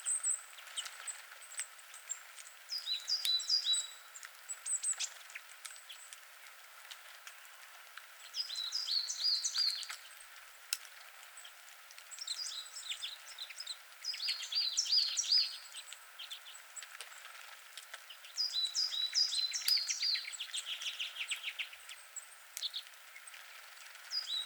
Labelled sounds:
Coal Tit (Periparus ater)
- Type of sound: song